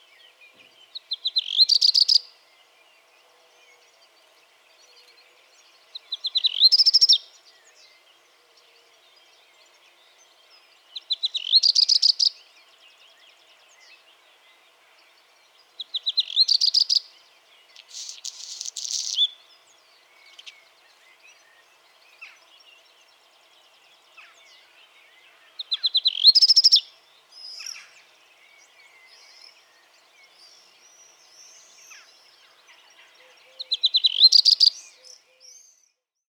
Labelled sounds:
Black Redstart (Phoenicurus ochruros)
- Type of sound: song